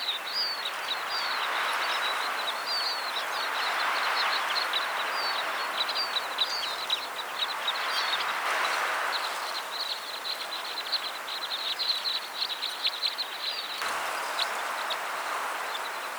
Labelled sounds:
Red Crossbill (Loxia curvirostra)
- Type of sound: flight call